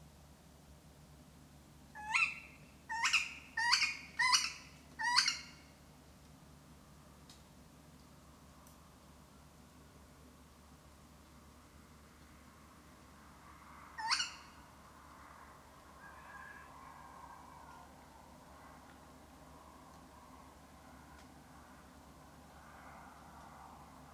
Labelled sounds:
Tawny Owl (Strix aluco)
- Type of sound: call